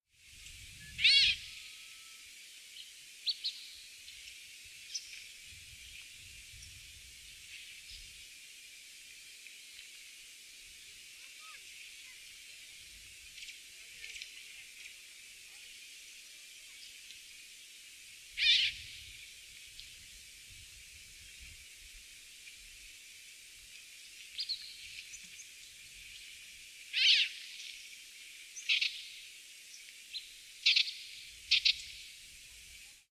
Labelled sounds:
Mourning Sierra Finch (Rhopospina fruticeti)
- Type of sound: call
- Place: Huaylas, Ancash, Peru
- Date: 2008-07-26 09:00
- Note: ID certainty 100%. (Archiv. tape 532 side A track 127 seq. A)